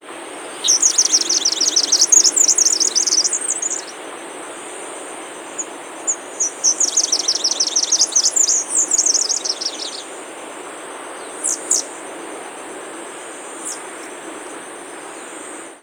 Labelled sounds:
Red-backed Fairywren (Malurus melanocephalus)
- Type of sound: call, song
- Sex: male
- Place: Fraser Island, Fraser Coast Regional, Queensland, Australia
- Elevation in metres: 0
- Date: 2016-12-22 06:30
- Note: Family group of four birds feeding in Casuarina beside freshwater pond on beach. Male calling